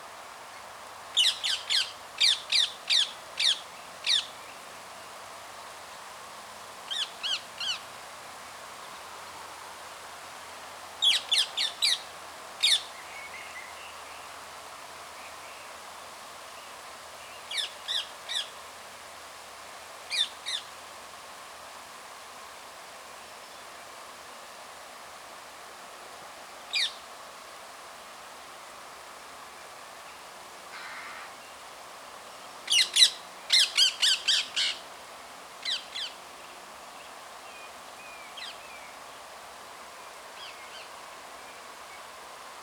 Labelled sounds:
Rose-ringed Parakeet (Psittacula krameri)